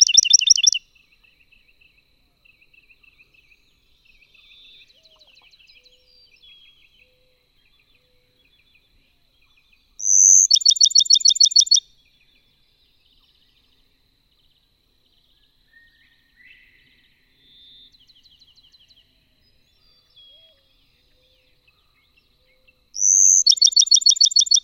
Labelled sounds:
Bachman's Sparrow (Peucaea aestivalis)
- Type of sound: song